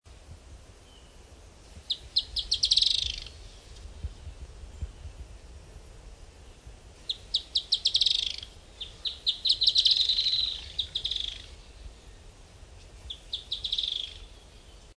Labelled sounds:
Firewood-gatherer (Anumbius annumbi)
- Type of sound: call
- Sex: female, male
- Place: Estancia La Candelaria, Lobos, Buenos Aires, Argentina
- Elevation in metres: 30
- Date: 1979-01-30 09:00
- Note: Calls of two birds perched in their nest